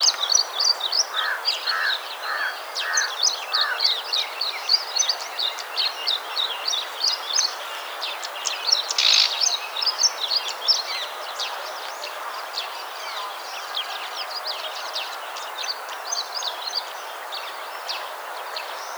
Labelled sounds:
Bluethroat (Luscinia svecica)
- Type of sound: call, subsong
- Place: Bharatpur (near Shreenagar Rural), Bharatpur Division, Rajasthan, India
- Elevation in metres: 180
- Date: 2023-02-20 08:30